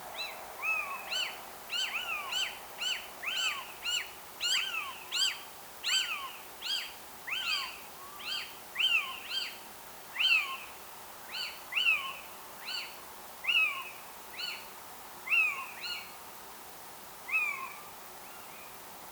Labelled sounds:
Little Owl (Athene noctua)
- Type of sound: call, song
- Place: Villepreux, Yvelines, Île-de-France, France
- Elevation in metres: 80
- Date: 2020-03-18 00:00